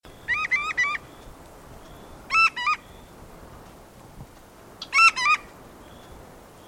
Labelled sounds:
Marbled Godwit (Limosa fedoa)
- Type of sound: call
- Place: Foam Lake No. 276 (near Leslie), Division No. 10, Saskatchewan, Canada
- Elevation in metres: 550
- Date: 2015-05-24 13:31